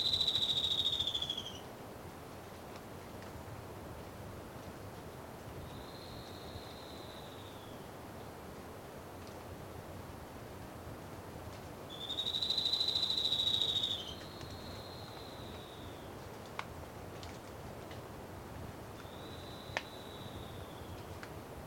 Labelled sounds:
Slaty-crowned Antpitta (Grallaricula nana)
- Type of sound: song